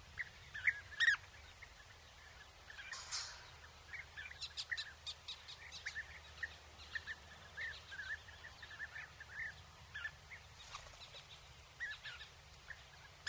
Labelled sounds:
European Bee-eater (Merops apiaster)